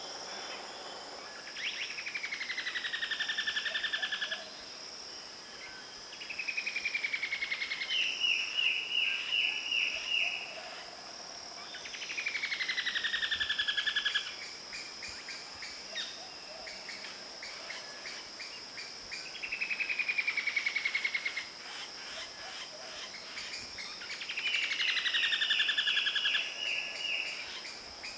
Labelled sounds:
White-flanked Antwren (Myrmotherula axillaris)
- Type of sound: call, song
- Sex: female, male
- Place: Sistemas de Trilhas do PPBio, Parque Nacional do Viruá, Caracaraí, Roraima, Brazil
- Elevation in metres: 80
- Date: 2018-03-13 06:30